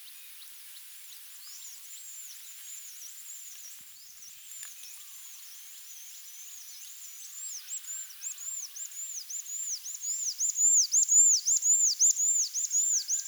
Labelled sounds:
Indochinese Bush Lark (Mirafra erythrocephala)
- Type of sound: song
- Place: Ban Somboon, Savannakhet, Laos
- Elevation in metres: 170
- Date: 2021-03-16 07:30